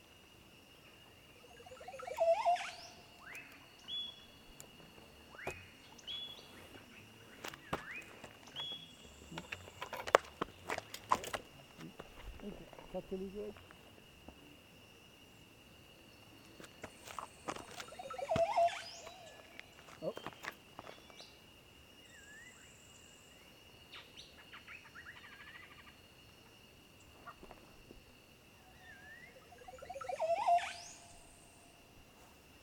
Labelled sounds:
Montezuma Oropendola (Psarocolius montezuma)
- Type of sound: song
- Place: Reserva El Jaguar, Jinotega, Nicaragua
- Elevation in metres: 1300
- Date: 2017-03-05 18:00